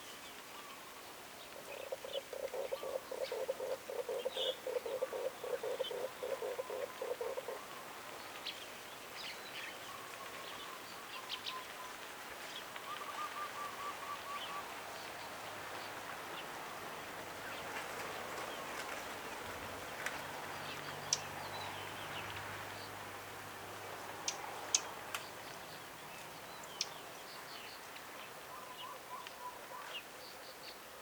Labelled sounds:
Red Collared Dove (Streptopelia tranquebarica)
- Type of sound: song
- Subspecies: humilis
- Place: Kumphawapi Lake SW fields, Thailand
- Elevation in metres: 170
- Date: 2017-02-12 14:14